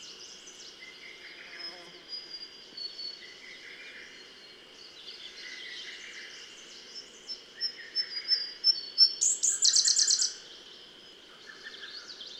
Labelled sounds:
Indian Blue Robin (Larvivora brunnea)
- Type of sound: song